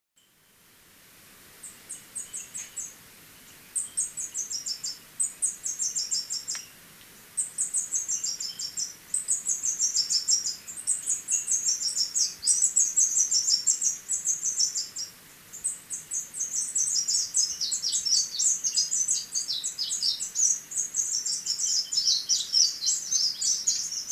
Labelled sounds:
Spectacled Whitestart (Myioborus melanocephalus)
- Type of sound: call, song
- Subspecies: ruficoronatus
- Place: Esmeraldas: Cayapachupa, Cordillera de Toisán, Cotacachi-Cayapas Ecological Reserve, Ecuador
- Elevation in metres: 2900
- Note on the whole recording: Moore et al. 2013: Bird Sounds of Ecuador DVD During territorial dispute